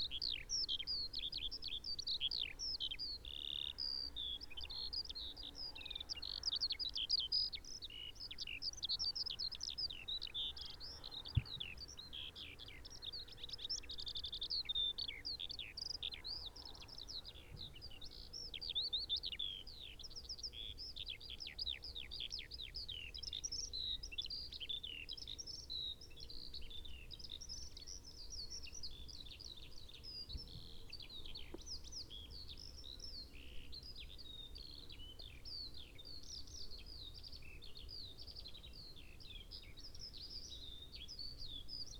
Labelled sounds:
Eurasian Skylark (Alauda arvensis)
- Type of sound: song